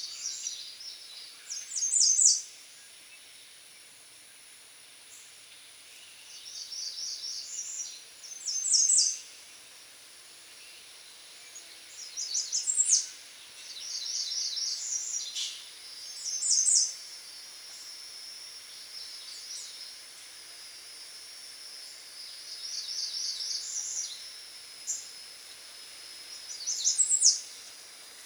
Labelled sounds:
American Redstart (Setophaga ruticilla)
- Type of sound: song